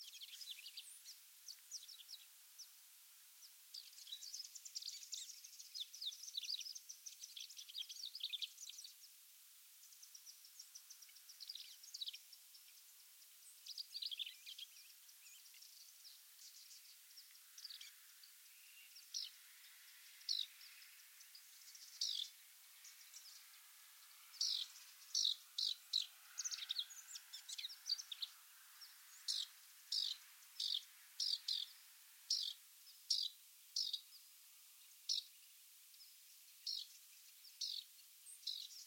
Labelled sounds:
House Wren (Troglodytes aedon)
- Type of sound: call, song
- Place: United States Lake Havasu, Mohave County, Arizona, United States
- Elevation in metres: 140
- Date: 2012-10-15 07:30